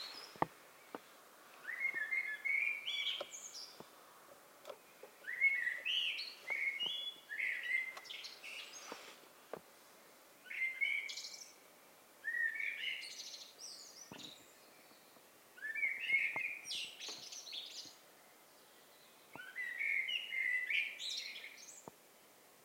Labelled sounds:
Common Blackbird (Turdus merula)
- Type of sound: song